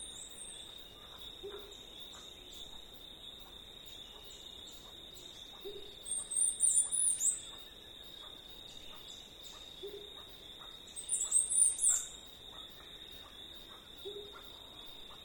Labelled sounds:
Chestnut-capped Brushfinch (Arremon brunneinucha)
- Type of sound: song